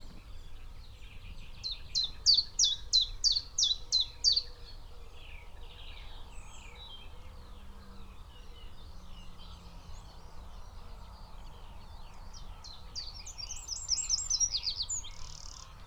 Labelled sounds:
Common Chiffchaff (Phylloscopus collybita)
- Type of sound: song
- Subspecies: collybita
- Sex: male
- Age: adult
- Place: Ryedale District (near West Lutton), North Yorkshire, England, United Kingdom
- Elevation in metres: 80
- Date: 2023-04-09 07:19
- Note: Chiffchaff song ... not edited ... background noise